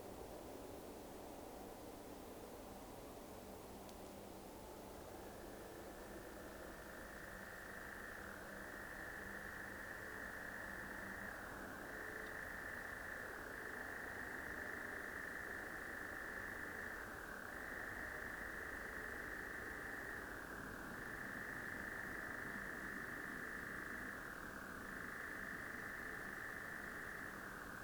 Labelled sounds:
European Nightjar (Caprimulgus europaeus)